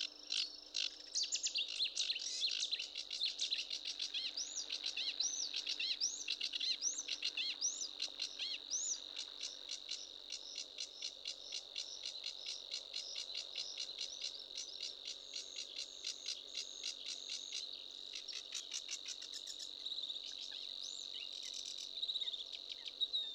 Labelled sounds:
Sedge Warbler (Acrocephalus schoenobaenus)